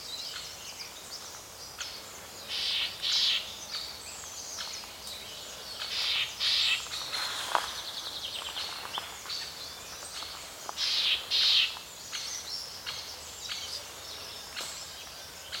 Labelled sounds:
Algerian Nuthatch (Sitta ledanti)
- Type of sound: call